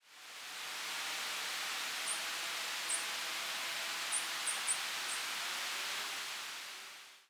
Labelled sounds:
Eurasian Nuthatch (Sitta europaea)
- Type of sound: call
- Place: Gemeinde Schlins (near Schlins), Feldkirch, Vorarlberg, Austria
- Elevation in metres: 550
- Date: 2021-12-15 13:00
- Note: extremly high frequency call (8-10kHz) ... Nuthatch ? ZOOM H4n pro (+windshield) hidden on the ground under the canopy of a field maple tree, garden at edge of forest recording modified (4000Hz-6db)